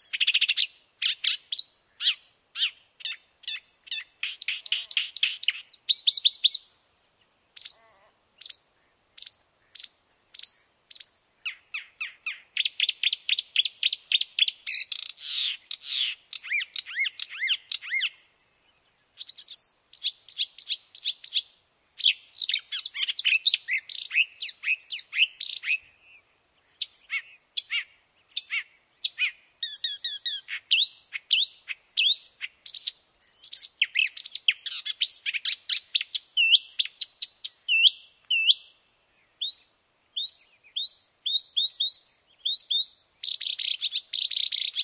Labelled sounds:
Marsh Warbler (Acrocephalus palustris)